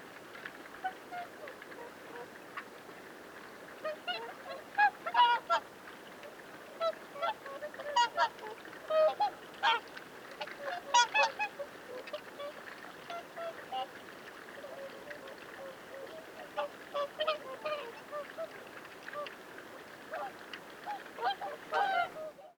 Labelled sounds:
Whooper Swan (Cygnus cygnus)
- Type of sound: call